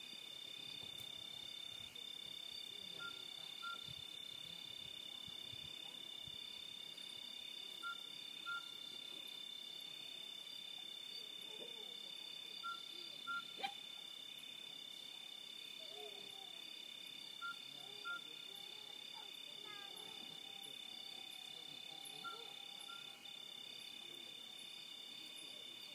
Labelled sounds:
Mountain Scops Owl (Otus spilocephalus)
- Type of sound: call
- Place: Shangu-Matamuhuri Wildlife Sanctuary, Bandarban District, Chittagong Division, Bangladesh
- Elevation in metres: 50
- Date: 2014-03-03 19:30